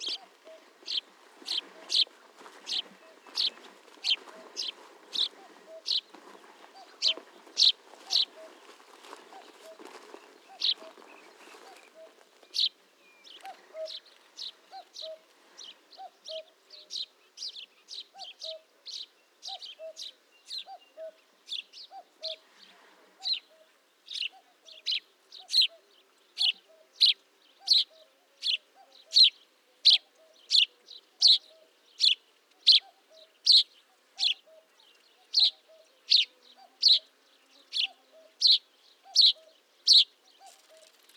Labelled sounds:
House Sparrow (Passer domesticus)
- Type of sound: song